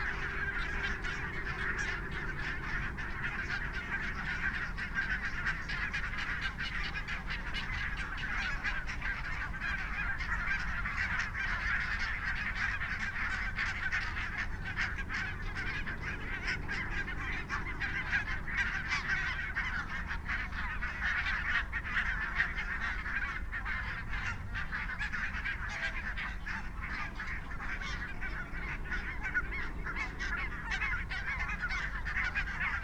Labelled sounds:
Barnacle Goose (Branta leucopsis)